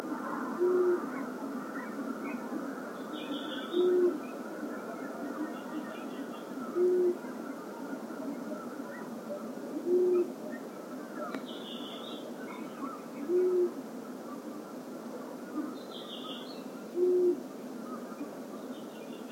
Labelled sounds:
Long-eared Owl (Asio otus)
- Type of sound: song
- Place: Kvaløya, Tromsø, Norway
- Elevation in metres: 6
- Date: 2016-05-02 23:30
- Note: Hidden location. Spruce plantation close to the sea shore. H5 and Telinga stereo left overnight